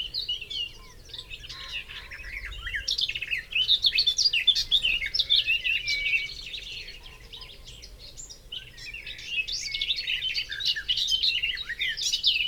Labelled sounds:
Garden Warbler (Sylvia borin)
- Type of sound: song